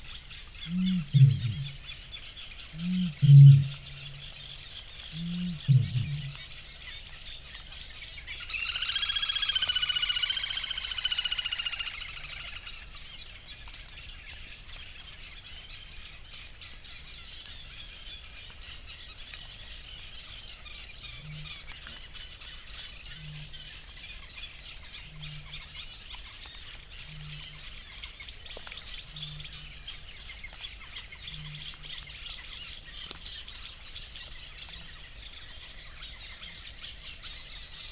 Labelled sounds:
Eurasian Bittern (Botaurus stellaris)
- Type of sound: song